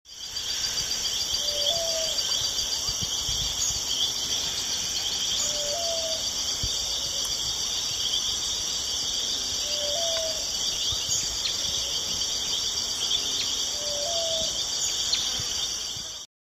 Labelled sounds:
Grey-fronted Dove (Leptotila rufaxilla)
- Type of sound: song, song variant
- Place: crique Limonade amont, Saül, French Guiana
- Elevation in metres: 210
- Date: 2007-12-05 09:00
- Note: atypical double-note song